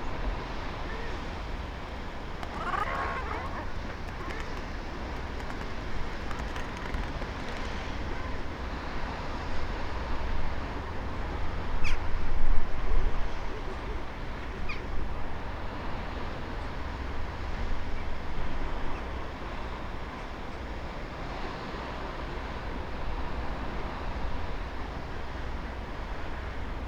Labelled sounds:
Common Murre (Uria aalge)